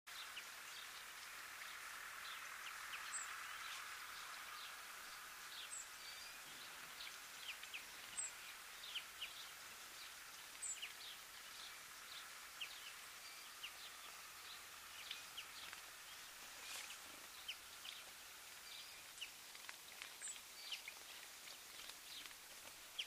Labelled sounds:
Common Chaffinch (Fringilla coelebs)
- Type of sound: call, splash
- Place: arroyo algarbe, hinojos, huelva, andalucía, Spain
- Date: 2015-12-02
- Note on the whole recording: Grupillo de pinzones dándose un baño. El ecosistema consiste en un cauce de un arroyo seco rodeado por un mosaico de ecosistemas muy diversos. Gran parte de la vegetación riparia ha sido eliminada por los agricultores pero todavía existena lgunas zonas con enormes álamos, tarays y carrizo. Más allá una mezcla de eriales, pinares, bosques de quercíneas, viñedos y alguna granja. Fruto de la sobreexplotación agraria los acuíferos están agotados por lo cual el arroyo madre actualmente va seco, pero ahy un pequeño cauce que sí lleva algo del preciado líquido y que está densamente rodeado de zarzas, álamos, etc. Ahí oculté una de mis grabadoras para rcoger el sonido de cualquier pájaro que pasara por allí